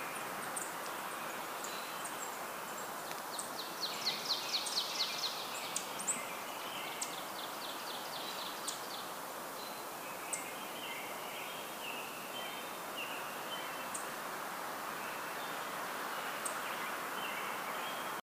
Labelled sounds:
Ovenbird (Seiurus aurocapilla)
- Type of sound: call